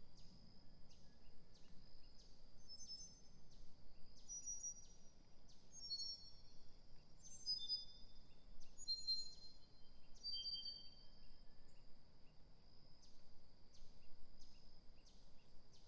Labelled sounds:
Andean Solitaire (Myadestes ralloides)
- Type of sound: song